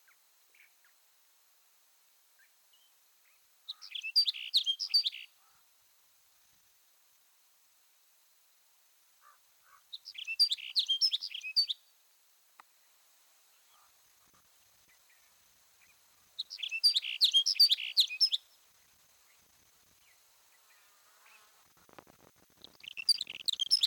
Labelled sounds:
Bell's Sparrow (Artemisiospiza belli)
- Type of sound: song